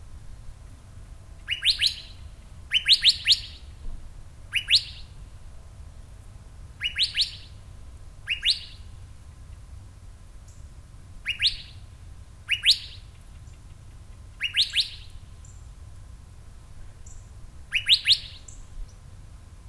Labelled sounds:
Curve-billed Thrasher (Toxostoma curvirostre)
- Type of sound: call
- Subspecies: palmeri
- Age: adult
- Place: Finisterra, Pima County, Arizona, United States
- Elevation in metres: 950
- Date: 2023-10-03 07:30